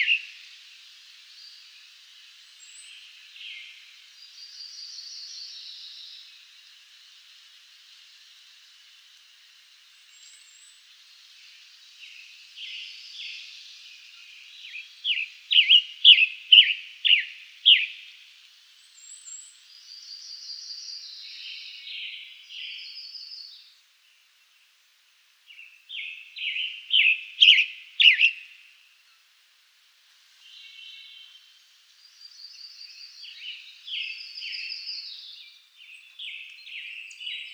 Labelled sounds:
Western Tanager (Piranga ludoviciana)
- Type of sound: song